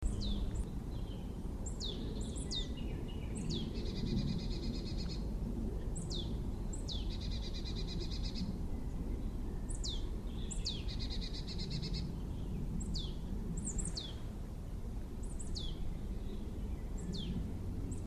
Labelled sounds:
Marsh Tit (Poecile palustris)
- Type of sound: call, mmicry of Parus major call
- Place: Rhein-Neckar-Kreis (near Heidelberg), Karlsruhe, Baden-Württemberg, Germany
- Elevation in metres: 440
- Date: 2017-04-28 13:58